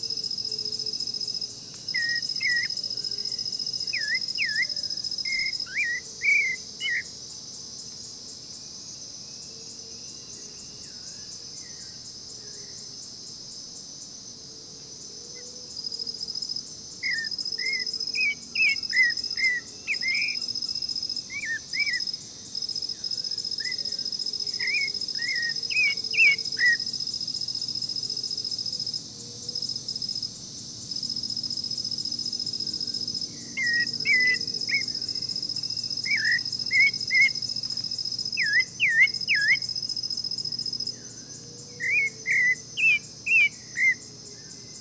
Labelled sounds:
Pale-breasted Thrush (Turdus leucomelas)
- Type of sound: dawn song